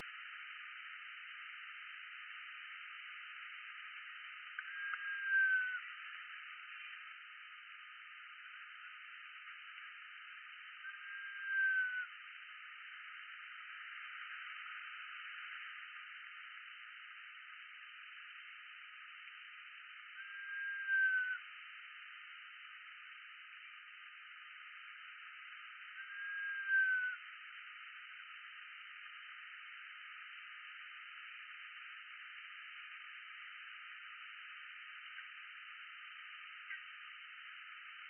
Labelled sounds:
Sunbittern (Eurypyga helias)
- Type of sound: song
- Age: adult
- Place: Calabozo (near El Jobito), Francisco de Miranda, Guárico, Venezuela
- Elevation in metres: 70
- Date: 2023-12-18 10:00